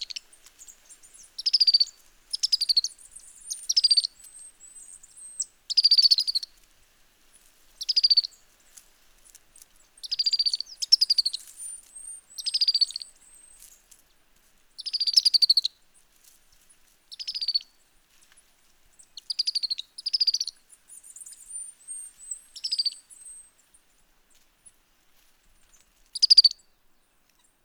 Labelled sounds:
Marcapata Spinetail (Cranioleuca marcapatae)
- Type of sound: song